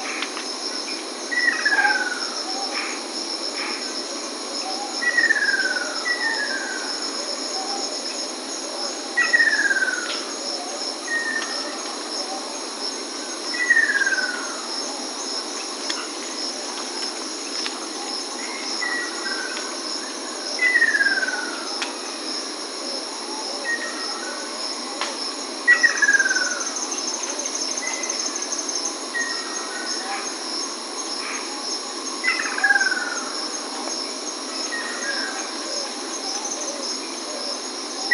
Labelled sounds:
Ruddy Kingfisher (Halcyon coromanda)
- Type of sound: song